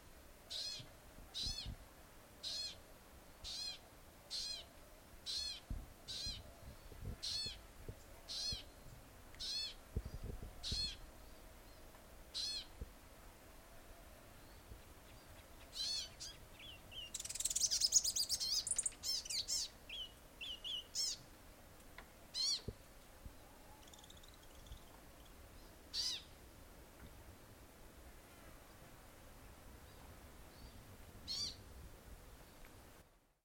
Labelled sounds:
Nile Valley Sunbird (Hedydipna metallica)